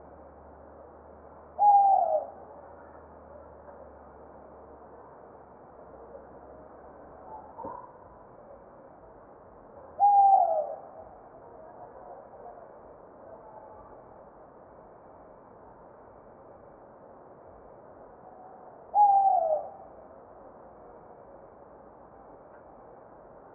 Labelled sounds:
Tawny Owl (Strix aluco)
- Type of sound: song
- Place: Serranía de Ronda (near Júzcar), Málaga, Andalucía, Spain
- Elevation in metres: 650
- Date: 2020-10-31 18:30